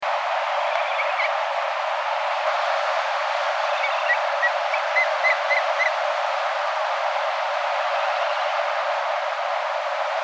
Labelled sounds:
Crab-plover (Dromas ardeola)
- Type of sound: flight call
- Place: Modhva Beach, Gujarat, India
- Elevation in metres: 0
- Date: 2013-01-30 09:00
- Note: [Some of the sea noise is filtered out]